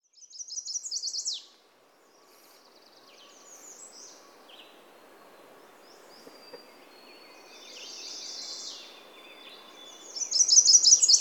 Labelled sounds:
Chestnut-sided Warbler (Setophaga pensylvanica)
- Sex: male
- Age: adult
- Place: Afton Road /pf 149972, Canada
- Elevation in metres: 10
- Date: 2021-05-24 08:21